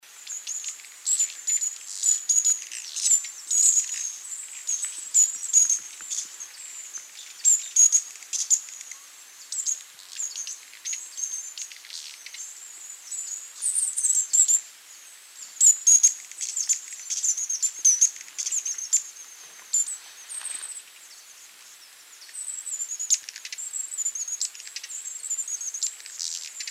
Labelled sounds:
Green-backed Firecrown (Sephanoides sephaniodes)
- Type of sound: call, song
- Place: Parque Nacional La Campana, sector Cajón Grande, Olmué, Quillota, Valparaíso., Chile
- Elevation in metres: 420
- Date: 2022-07-11 10:31
- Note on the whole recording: DCB 846-4a